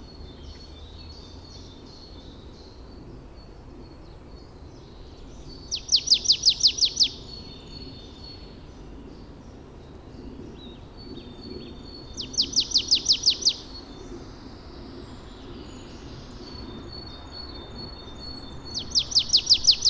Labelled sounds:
Marsh Tit (Poecile palustris)
- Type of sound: song